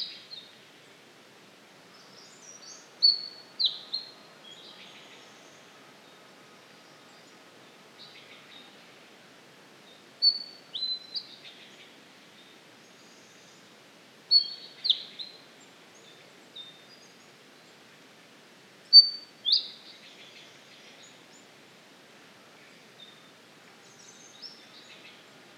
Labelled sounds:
Rufous-gorgeted Flycatcher (Ficedula strophiata)
- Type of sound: song